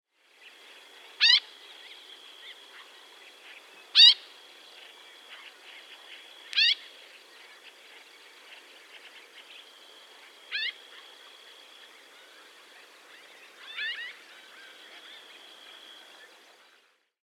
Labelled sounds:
White-breasted Woodswallow (Artamus leucorynchus)
- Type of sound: call
- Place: Mount Wood Homestead area, Sturt NP, New South Wales, Australia
- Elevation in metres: 130
- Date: 2020-08-27 17:00